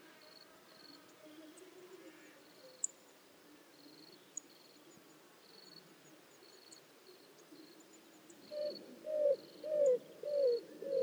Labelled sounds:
Greater Roadrunner (Geococcyx californianus)
- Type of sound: song